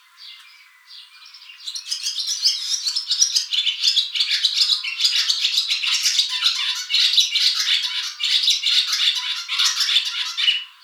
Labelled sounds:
Barn Swallow (Hirundo rustica)
- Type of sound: call, song
- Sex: male
- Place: Comarca Metropolitana de Sevilla (near Almensilla), Sevilla, Andalucía, Spain
- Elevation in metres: 40
- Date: 2017-04-08 10:00
- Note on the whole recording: An audio merging the three visits a couple of common swallows made to a possible nesting place. The male was supposedly trying to attract the female with its song